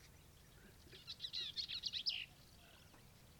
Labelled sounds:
Bell's Vireo (Vireo bellii)
- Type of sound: song
- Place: Madera Wash area, Pima County, Arizona, United States
- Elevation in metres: 1100
- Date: 2016-04-27 06:15